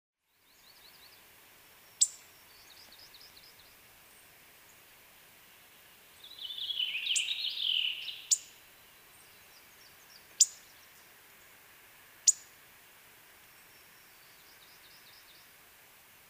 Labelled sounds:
Nashville Warbler (Leiothlypis ruficapilla)
- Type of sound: call
- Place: Road 2182, Nicolet National Forest (north of Argonne), Wisconsin, United States
- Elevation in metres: 500
- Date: 2011-05-25 11:14